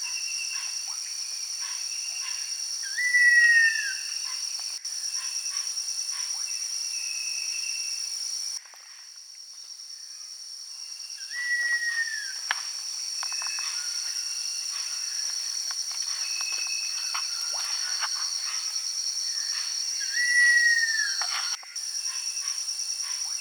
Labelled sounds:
Cinnamon Attila (Attila cinnamomeus)
- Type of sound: call